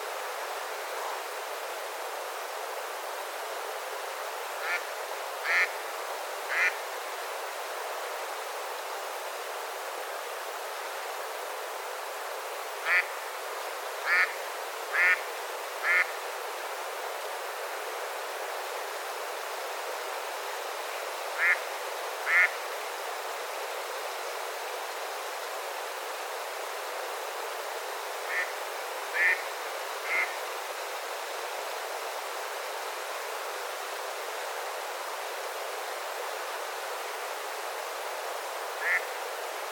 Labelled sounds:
Mallard (Anas platyrhynchos)
- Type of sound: call